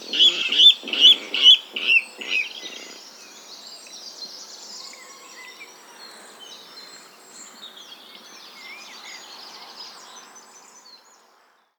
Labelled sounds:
Water Rail (Rallus aquaticus)
- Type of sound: call